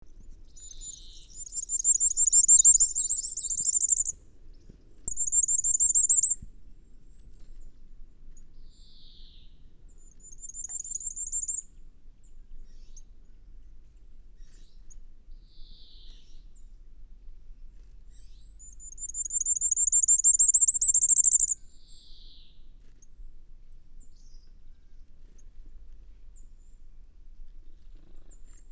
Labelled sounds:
Common Firecrest (Regulus ignicapilla)
- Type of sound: song
- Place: Tierra de Sepúlveda (near Villar de Sobrepeña), Segovia, Castile and León, Spain
- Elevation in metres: 1000
- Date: 2012-04-04 12:30